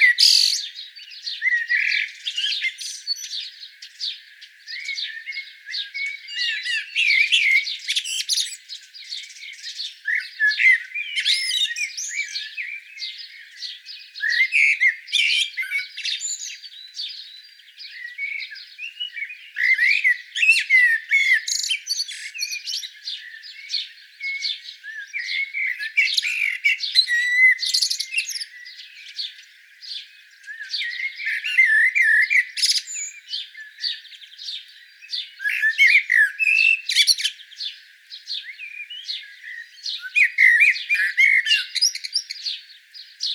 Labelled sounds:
Common Blackbird (Turdus merula)
- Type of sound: song